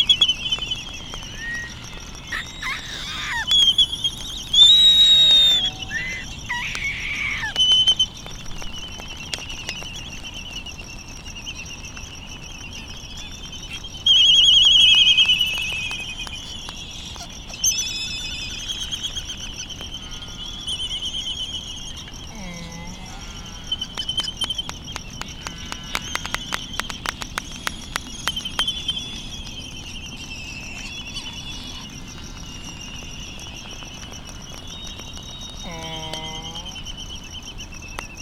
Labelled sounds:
Laysan Albatross (Phoebastria immutabilis)